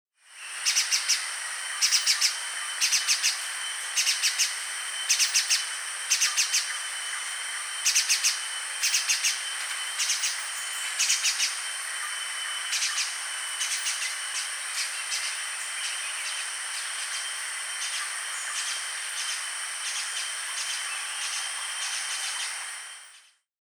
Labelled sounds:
Little Spiderhunter (Arachnothera longirostra)
- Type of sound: call
- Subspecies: buettikoferi
- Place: Tawau Hills Park HQ, Sabah, Malaysia
- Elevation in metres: 280
- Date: 2019-09-06 09:30